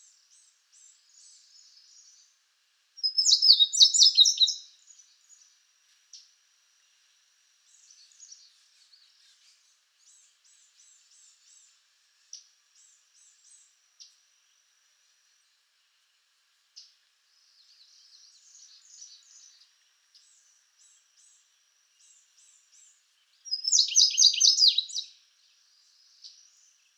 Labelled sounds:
Indigo Bunting (Passerina cyanea)
- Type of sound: song